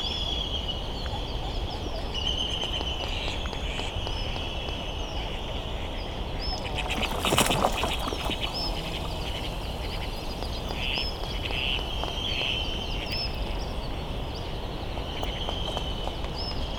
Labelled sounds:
Laysan Duck (Anas laysanensis)
- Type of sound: call